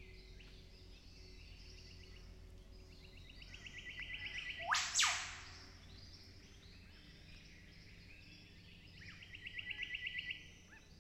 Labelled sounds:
Eastern Whipbird (Psophodes olivaceus)